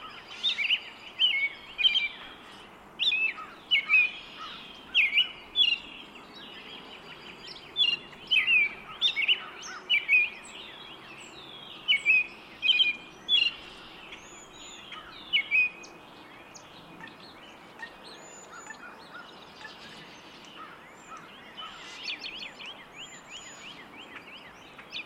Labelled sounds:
American Robin (Turdus migratorius)
- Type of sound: song